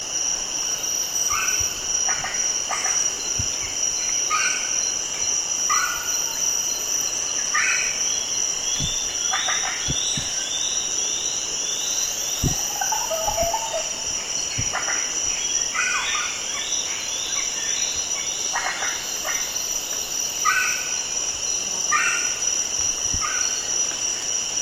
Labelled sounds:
Green Oropendola (Psarocolius viridis)
- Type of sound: call
- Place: Regina, Rivière de la Manaré, French Guiana
- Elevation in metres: 50
- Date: 2019-04-20 08:00